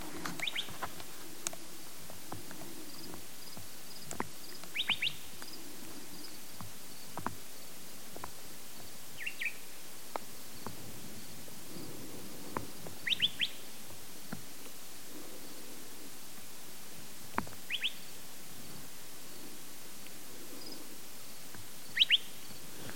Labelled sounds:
Curve-billed Thrasher (Toxostoma curvirostre)
- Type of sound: call
- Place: Border Corral, Clark County, Nevada, United States
- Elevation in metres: 1400
- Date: 2014-08-23 06:00
- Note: Documentation for an out of range bird. Heard calling in a Joshua Tree forest, played a tape to try to get it closer to document the bird. At the time of this recording the bird was about 200 meters away perched at the top of a Joshua Tree